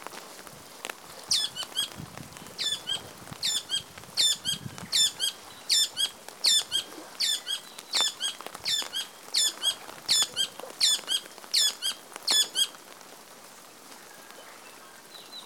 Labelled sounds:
South Island Saddleback (Philesturnus carunculatus)
- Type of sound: song